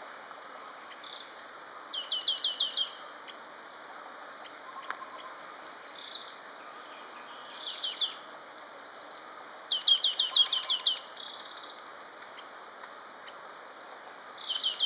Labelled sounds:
Fire-capped Tit (Cephalopyrus flammiceps)